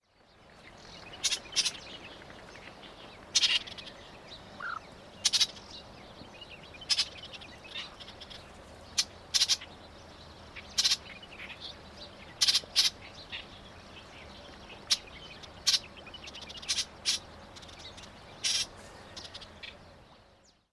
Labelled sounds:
Clamorous Reed Warbler (Acrocephalus stentoreus)
- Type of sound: call
- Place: Dubai, United Arab Emirates
- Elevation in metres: 70
- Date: 2018-01-13 08:00
- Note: Calling very closely from reedbed